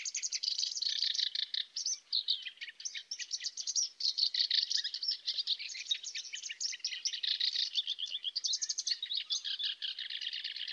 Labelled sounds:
Black-browed Reed Warbler (Acrocephalus bistrigiceps)
- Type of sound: song